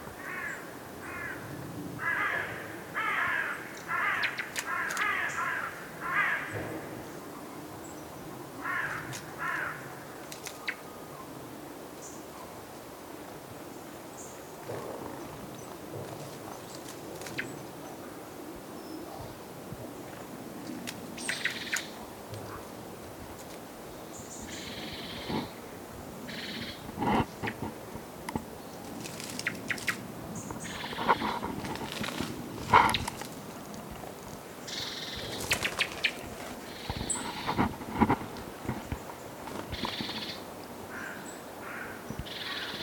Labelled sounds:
Song Thrush (Turdus philomelos)